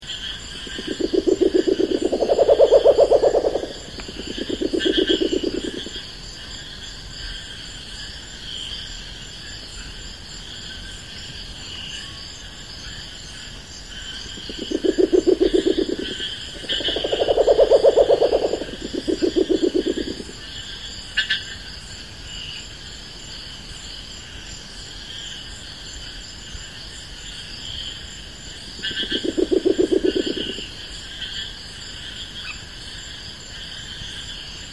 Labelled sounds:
Band-bellied Owl (Pulsatrix melanota)
- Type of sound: Song
- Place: Serranía Cuchilla, Pilón Lajas Biosphere Reserve, Beni, Bolivia
- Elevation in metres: 500
- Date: 1999-11-15 19:20
- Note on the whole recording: Certainty: 99%. A pair. Not seen. At 900 m